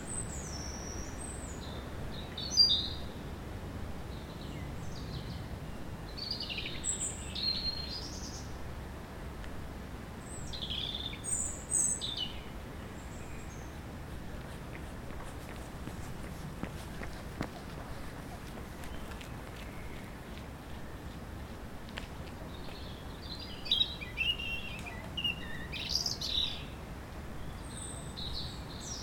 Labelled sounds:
European Robin (Erithacus rubecula)
- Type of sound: song